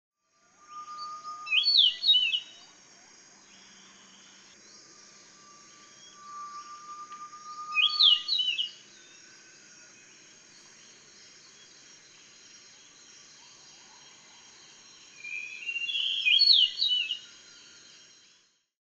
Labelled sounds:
Puff-backed Bulbul (Euptilotus eutilotus)
- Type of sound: song
- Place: Rainforest Discovery Center, Sepilok, Sabah, Borneo, Malaysia
- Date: 2017-02-10 08:00